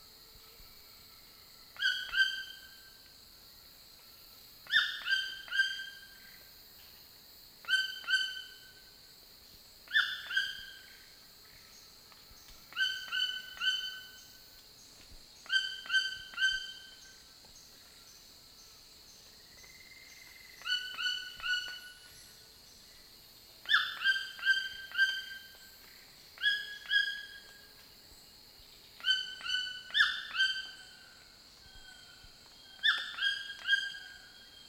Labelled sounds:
White-throated Toucan (Ramphastos tucanus)